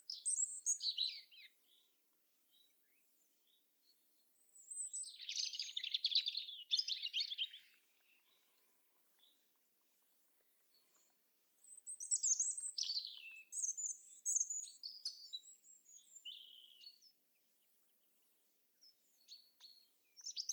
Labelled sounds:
European Robin (Erithacus rubecula)
- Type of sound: song